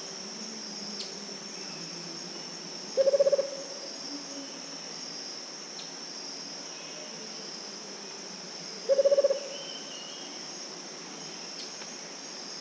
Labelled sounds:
Rufous-capped Motmot (Baryphthengus ruficapillus)